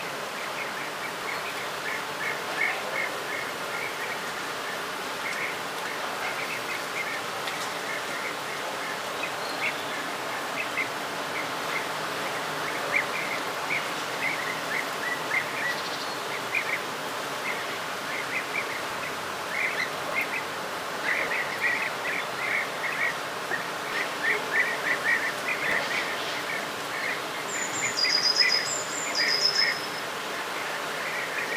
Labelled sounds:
European Bee-eater (Merops apiaster)
- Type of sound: call, flight call
- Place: Montpellier, Hérault, Occitanie, France
- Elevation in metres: 40
- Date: 2024-04-12 12:19
- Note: First contact of the season